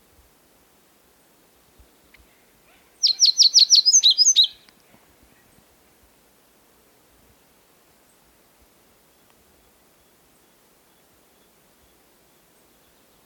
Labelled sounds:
Yellow-eyed Junco (Junco phaeonotus)
- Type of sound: song